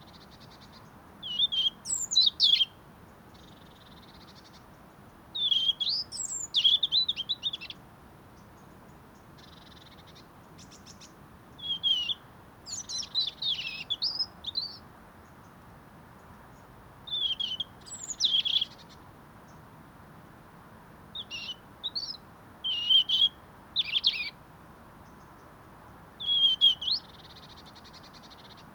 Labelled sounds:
European Robin (Erithacus rubecula)